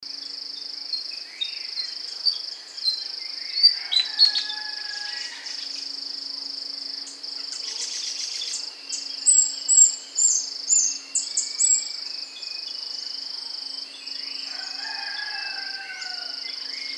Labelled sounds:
Philippine Pied Fantail (Rhipidura nigritorquis)
- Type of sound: song
- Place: Nug-As Forest, Alcoy, Cebu, Central Visayas, Philippines
- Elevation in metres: 750
- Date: 2020-03-02 08:18